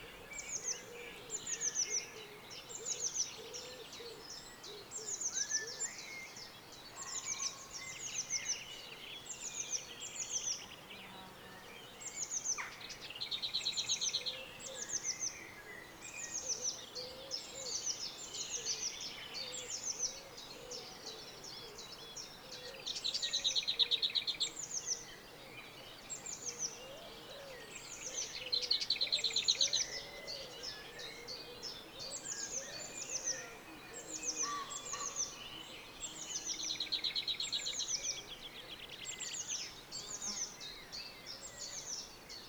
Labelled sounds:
Lesser Whitethroat (Curruca curruca)
- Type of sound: song